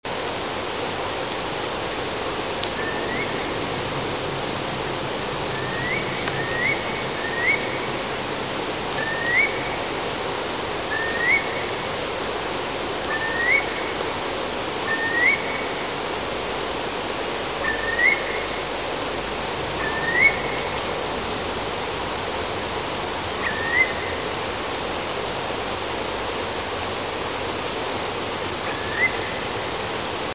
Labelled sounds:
Eurasian Curlew (Numenius arquata)
- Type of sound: call, flight call, nocturnal flight call
- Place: Sgeith Chùrr, Highland, Scotland, United Kingdom
- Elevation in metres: 220
- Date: 2020-04-30 03:23